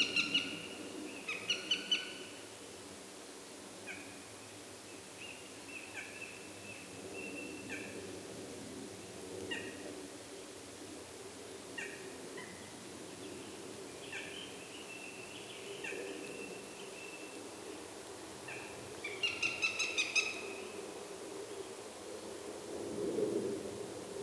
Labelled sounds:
Northern Goshawk (Accipiter gentilis)
- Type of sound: song